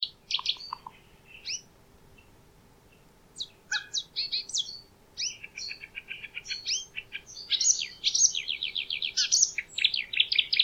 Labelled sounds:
Marsh Warbler (Acrocephalus palustris)
- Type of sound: song
- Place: Lindevad, Skänninge. Mjölby Municipality, Östergötlands län, Sweden
- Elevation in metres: 80
- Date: 2019-06-07 22:30